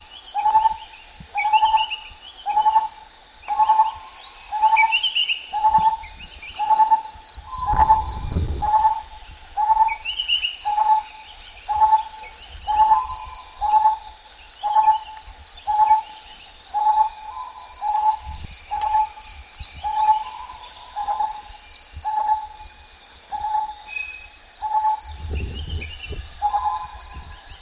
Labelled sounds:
Golden-whiskered Barbet (Psilopogon chrysopogon)
- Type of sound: song
- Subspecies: chrysopsis
- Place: Bakalalan, Sarawak, Borneo, Malaysia
- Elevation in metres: 1200
- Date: 2014-11-04 10:30